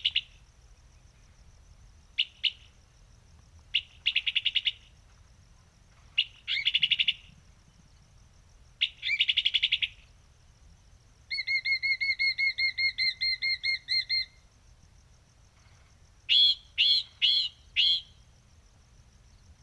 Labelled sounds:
Northern Mockingbird (Mimus polyglottos)
- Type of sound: song